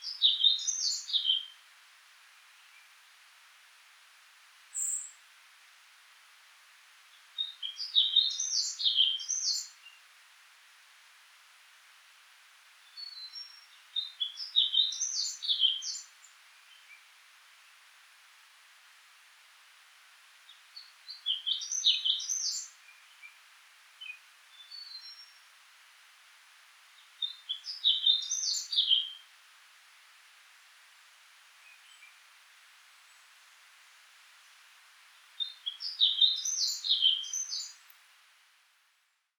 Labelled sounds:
Blue-winged Leafbird (Chloropsis moluccensis)
- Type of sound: song
- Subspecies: kinneari
- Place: Nam Kat Yorla Pa (waterfall road), Oudomxay, Laos
- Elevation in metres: 900
- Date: 2023-03-31 08:15
- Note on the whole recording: Not seen, so not 100% certain but quality and structure of vocalisations seem to match this species quite well